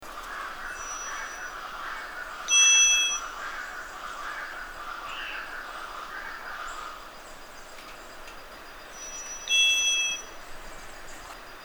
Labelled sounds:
White-eared Solitaire (Entomodestes leucotis)
- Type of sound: song
- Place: Apalla-Andamarca Road, Junin, Peru
- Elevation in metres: 2100
- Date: 2011-09-29 09:00
- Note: natural vocalization; song from a bird perched at mid-height in roadside second growth